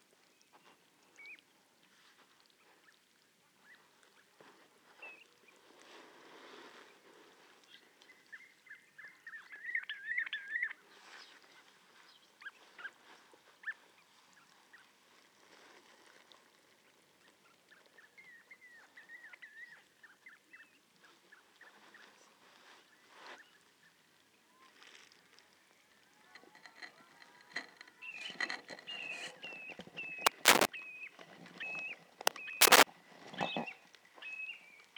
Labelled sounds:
Common Ringed Plover (Charadrius hiaticula)